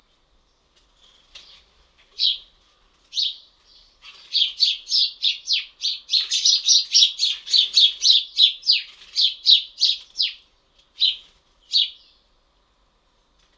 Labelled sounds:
House Sparrow (Passer domesticus)
- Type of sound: call
- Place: Rosslare Harbour, Wexford, County Wexford, Ireland
- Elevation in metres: 20
- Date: 2024-03-03 07:30